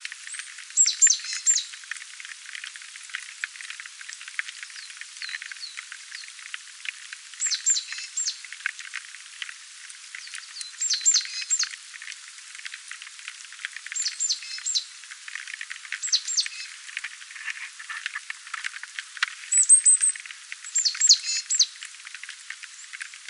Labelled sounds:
Marsh Tit (Poecile palustris)
- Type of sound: call
- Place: Augsburg, east of Siebenbrunn, Bavarian Swabia, Bavaria (Freuwe), Germany
- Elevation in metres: 500
- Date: 2014-01-28 09:00